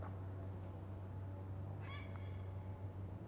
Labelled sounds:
Grey Heron (Ardea cinerea)
- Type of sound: call
- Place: Stil's'ko, Mykolaivs'kyi district, Lviv Oblast, Ukraine
- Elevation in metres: 320
- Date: 2023-09-06 10:00